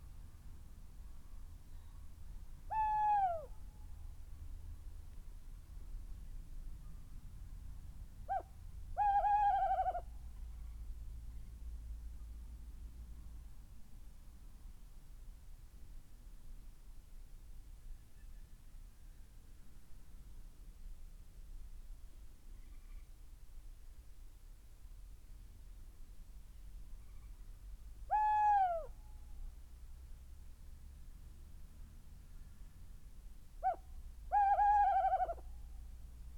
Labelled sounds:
Tawny Owl (Strix aluco)
- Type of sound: call
- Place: Ryedale District (near Helperthorpe), North Yorkshire, England, United Kingdom
- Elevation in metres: 90
- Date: 2011-03-04 05:19